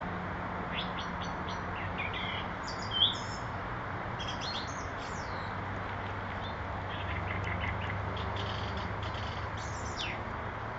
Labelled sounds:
Song Thrush (Turdus philomelos)
- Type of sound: song
- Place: Cheboksary, gorod Cheboksary, Chuvashia, Russian Federation
- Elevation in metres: 170
- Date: 2013-06-04 15:00